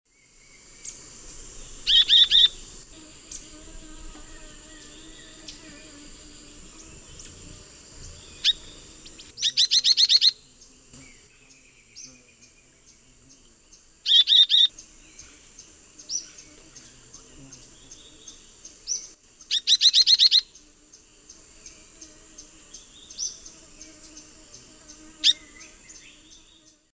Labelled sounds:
Rufous-bellied Euphonia (Euphonia rufiventris)
- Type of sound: call
- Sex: female
- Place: Sucumbíos: 'La Selva Jungle Lodge', n bank Río Napo, Ecuador
- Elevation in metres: 220